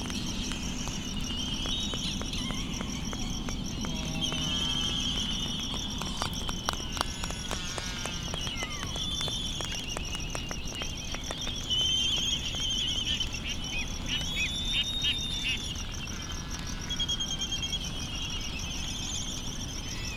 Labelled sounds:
Laysan Albatross (Phoebastria immutabilis)